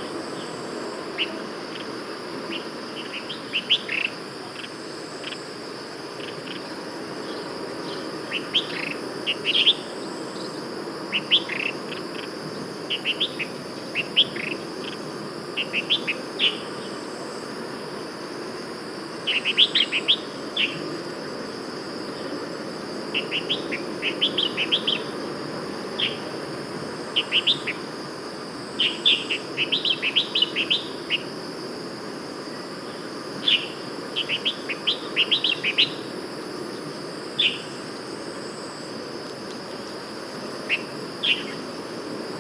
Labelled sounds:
Light-vented Bulbul (Pycnonotus sinensis)
- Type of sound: song
- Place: Jiji Township, Taiwan
- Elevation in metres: 240
- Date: 2020-09-18 08:00